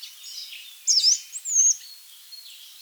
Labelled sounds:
Yellow-browed Warbler (Phylloscopus inornatus)
- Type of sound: call, song
- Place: Krimbos, De Cocksdorp, Texel, Noord-Holland, Netherlands
- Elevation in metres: 0
- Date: 2021-05-01 13:30